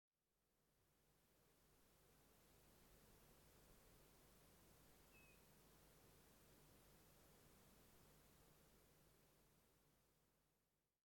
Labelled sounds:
European Golden Plover (Pluvialis apricaria)
- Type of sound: nocturnal flight call
- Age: adult
- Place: Rùm, Highland Council, Scotland, United Kingdom
- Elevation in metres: 10
- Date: 2022-12-12 23:01